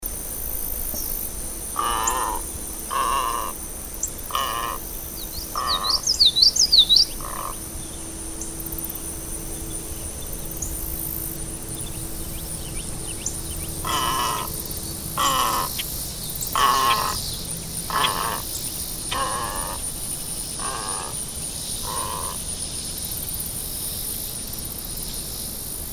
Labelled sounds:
Great Egret (Ardea alba)
- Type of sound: alarm call
- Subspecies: egretta
- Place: Rankin Bottoms, White Pine, Tennessee, United States
- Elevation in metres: 100
- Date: 2010-07-21
- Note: Flushed from a tree